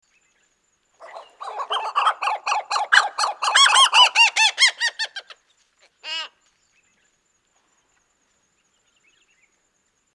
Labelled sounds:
Eastern Plantain-eater (Crinifer zonurus)
- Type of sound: song
- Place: Melka Ghebdu, Ethiopia
- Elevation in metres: 1300
- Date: 2014-12-21 17:00
- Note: response to playback from the same pair of birds as in XC266669, though without the more elaborate display from the flying member of the pair